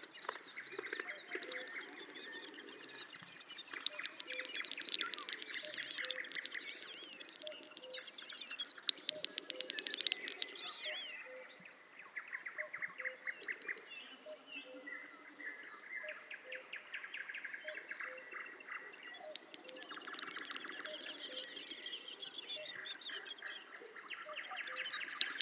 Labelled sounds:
Great Snipe (Gallinago media)
- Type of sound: song